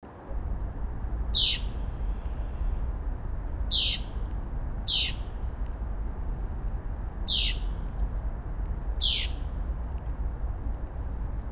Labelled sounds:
White-browed Laughingthrush (Pterorhinus sannio)
- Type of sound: call
- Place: Shanghai, Shang Hai Shi, China
- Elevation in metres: 0
- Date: 2022-12-06 17:06